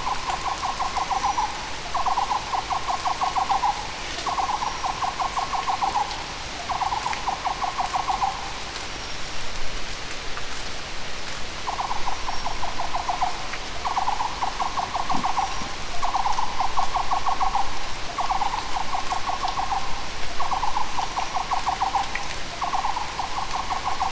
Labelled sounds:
Chinese Barbet (Psilopogon faber)
- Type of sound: song